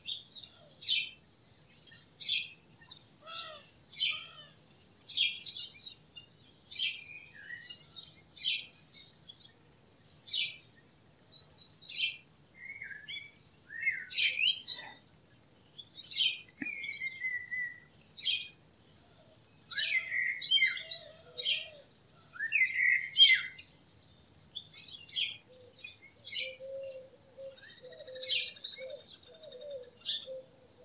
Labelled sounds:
House Sparrow (Passer domesticus)
- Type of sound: call